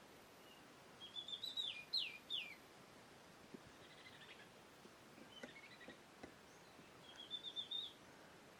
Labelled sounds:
Masked Gnatcatcher (Polioptila dumicola)
- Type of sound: song
- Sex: male
- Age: adult
- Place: Fazenda São Miguel, Itajá, Goiás, Brazil
- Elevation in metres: 550
- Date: 2024-01-20 13:19
- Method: in the hand